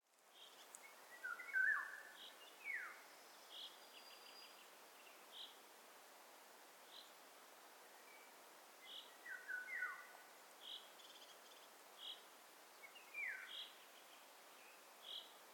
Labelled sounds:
Eurasian Golden Oriole (Oriolus oriolus)
- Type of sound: song
- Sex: male
- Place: Noteć Forest, Greater Poland Voivodeship, Poland
- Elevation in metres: 70
- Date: 2022-06-15 17:20